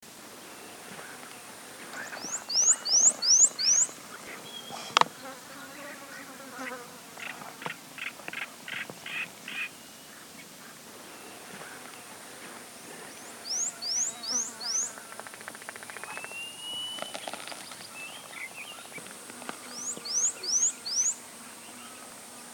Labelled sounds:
Cape Penduline Tit (Anthoscopus minutus)
- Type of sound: call
- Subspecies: minutus
- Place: Benfontijn Gamereserve, Lejweleputswa, Free State, South Africa
- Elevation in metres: 1200
- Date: 2013-02-11